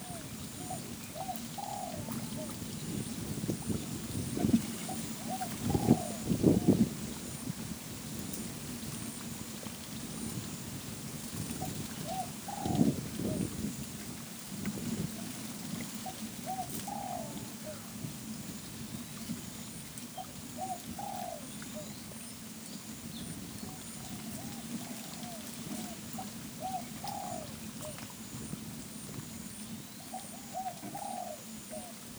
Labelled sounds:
Spotted Dove (Spilopelia chinensis)
- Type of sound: song